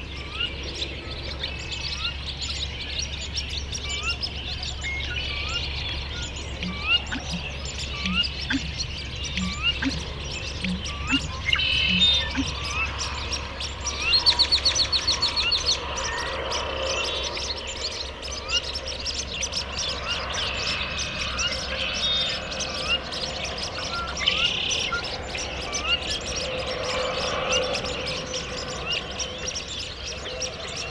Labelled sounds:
Sora (Porzana carolina)
- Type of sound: call